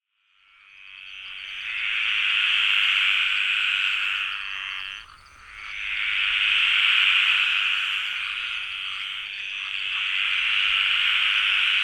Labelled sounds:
Dainty Green Tree Frog (Ranoidea gracilenta)
- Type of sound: advertisement call
- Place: Diwan, Douglas Shire, Queensland, Australia
- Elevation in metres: 20
- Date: 2017-01-16 05:30